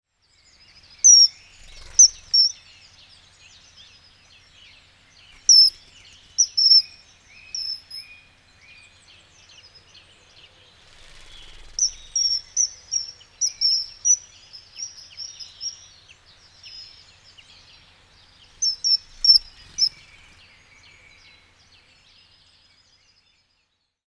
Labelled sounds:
Common Kingfisher (Alcedo atthis)
- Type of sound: call
- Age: adult
- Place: Västra Götalands län, Sweden
- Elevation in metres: 90
- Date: 2019-04-21 06:04